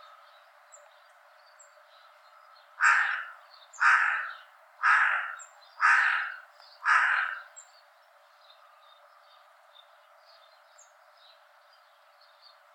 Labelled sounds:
Carrion Crow (Corvus corone)
- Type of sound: call